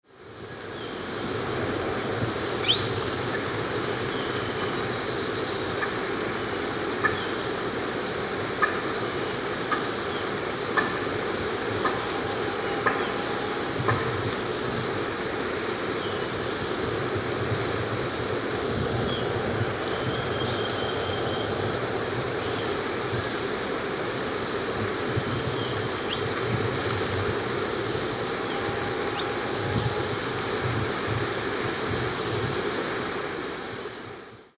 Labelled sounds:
Vermilion Tanager (Calochaetes coccineus)
- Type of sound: call
- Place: Napo: Cord. de los Guacamayos (1700-1800 m), Ecuador
- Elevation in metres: 1800
- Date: 1996-10-17 16:55